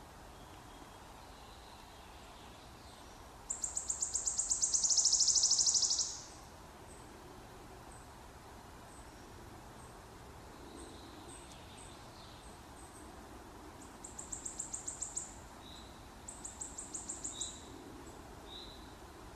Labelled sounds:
Wood Warbler (Phylloscopus sibilatrix)